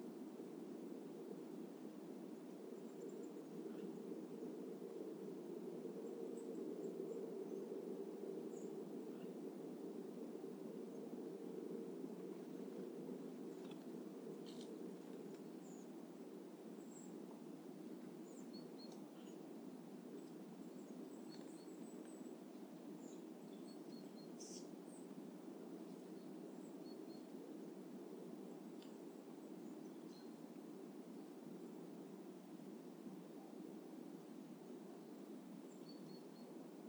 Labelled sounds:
Marsh Tit (Poecile palustris)